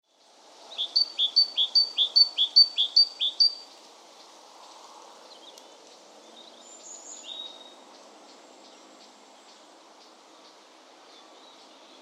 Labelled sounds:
Great Tit (Parus major)
- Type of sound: song
- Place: Veiga da Cruz, Brañas de Laíño, Dodro, A Coruña, Galicia, Spain
- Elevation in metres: 0
- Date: 2022-05-12 13:00